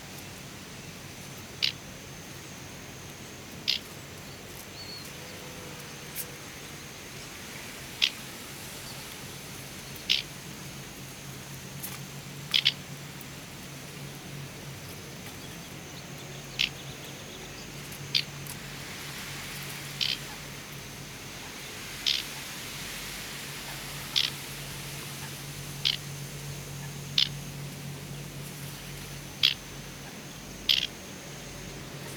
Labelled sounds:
Eurasian Reed Warbler (Acrocephalus scirpaceus)
- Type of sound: call